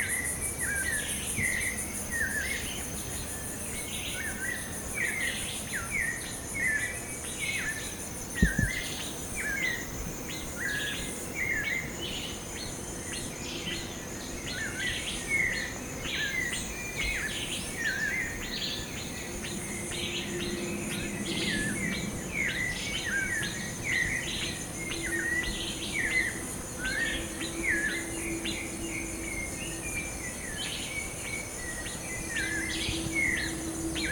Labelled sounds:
Black-fronted Piping Guan (Pipile jacutinga)
- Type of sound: alarm call